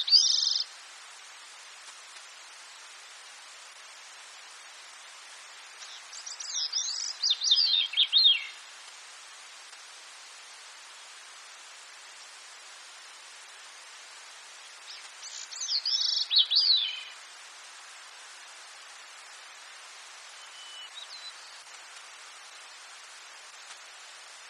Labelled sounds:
Grey-cheeked Thrush (Catharus minimus)
- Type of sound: song